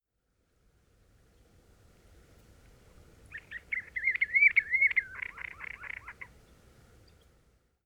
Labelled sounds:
Common Ringed Plover (Charadrius hiaticula)
- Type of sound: song, subsong
- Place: Hyères, Var, Provence-Alpes-Côte d'Azur, France
- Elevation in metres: 0
- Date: 2020-05-05 17:57